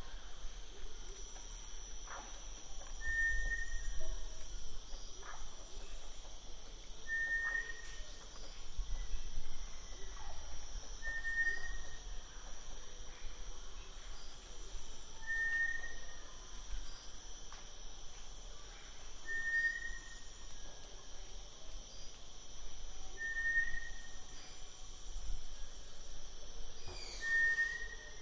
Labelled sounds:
Bartlett's Tinamou (Crypturellus bartletti)
- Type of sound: song